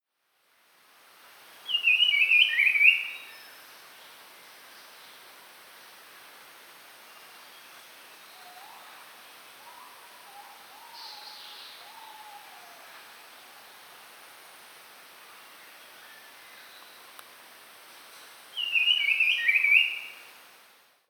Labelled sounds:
Brown-cheeked Fulvetta (Alcippe poioicephala)
- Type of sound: song
- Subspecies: davisoni
- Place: Khlong Suan, Khlong Saeng Wildlife Sanctuary, Suratthani Province, Thailand
- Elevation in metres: 110
- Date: 2016-04-25 07:07